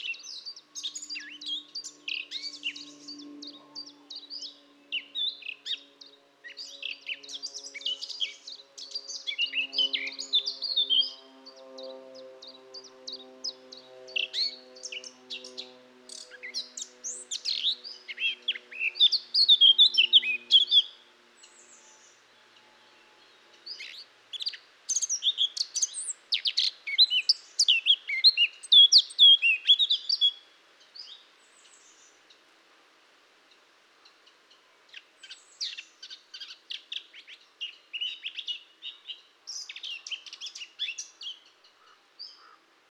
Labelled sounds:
Eurasian Blackcap (Sylvia atricapilla)
- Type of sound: song